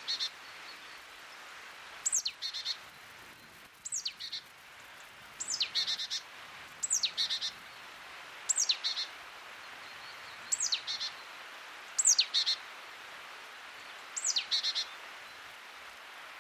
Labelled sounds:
Great Tit (Parus major)
- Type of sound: call